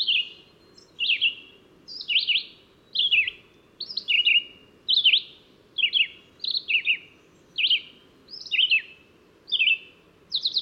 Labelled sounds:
Red-eyed Vireo (Vireo olivaceus)
- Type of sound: song